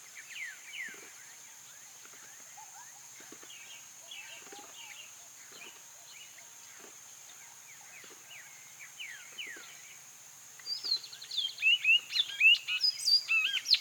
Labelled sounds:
Large-billed Seed Finch (Sporophila crassirostris)
- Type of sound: song